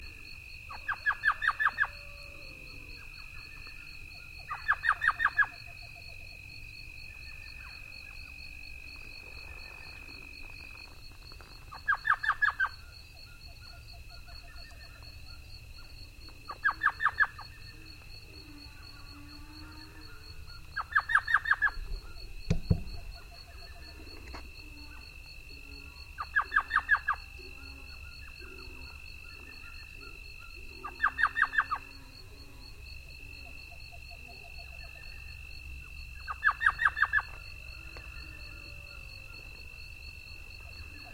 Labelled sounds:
Elf Owl (Micrathene whitneyi)
- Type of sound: song
- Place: San Pedro La Junta, Puebla, Mexico
- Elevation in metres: 1100
- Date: 2016-07-15 06:30